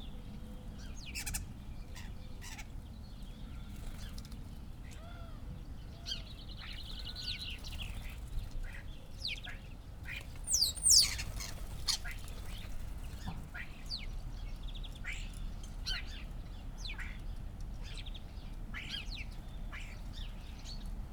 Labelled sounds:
Common Starling (Sturnus vulgaris)
- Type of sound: call